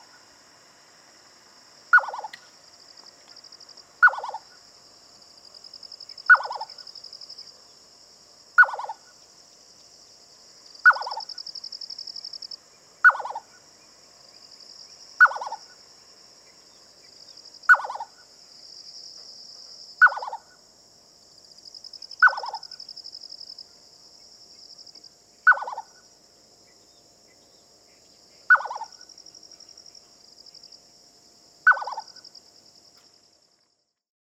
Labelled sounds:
Jerdon's Nightjar (Caprimulgus atripennis)
- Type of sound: song